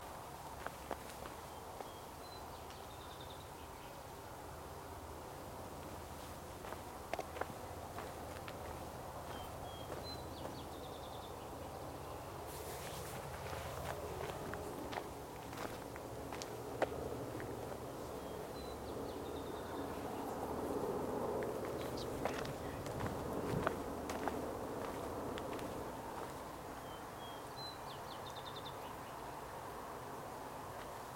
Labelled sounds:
Vesper Sparrow (Pooecetes gramineus)
- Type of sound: song
- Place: Peterborough, Peterborough County, Ontario, Canada
- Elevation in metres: 220
- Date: 2015-06-03 08:30
- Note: Sparrow singing from across corn field. There were a couple of song sparrows singing. But this one sounded different. Thought it was Vesper in the field. Less sure now that I am comparing sonograms? Vesper Sparrow is one of those birds I have trouble with. Its song seems to dissapear into the background and get lost in amongst all the song sparrows. Sorry for poor recording. Distance was significant